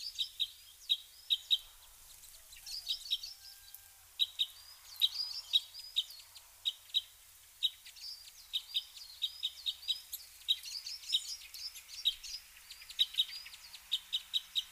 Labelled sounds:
Red Crossbill (Loxia curvirostra)